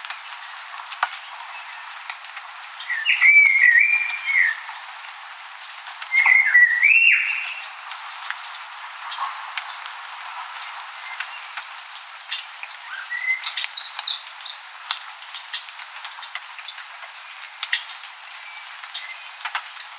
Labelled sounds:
Common Blackbird (Turdus merula)
- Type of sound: song